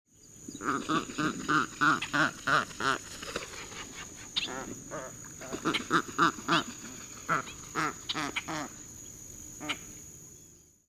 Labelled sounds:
American White Ibis (Eudocimus albus)
- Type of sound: flight call
- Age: juvenile
- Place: Lucky Hammock, Homestead, Miami-Dade County, Florida, United States
- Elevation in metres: 0
- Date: 2023-09-10 08:30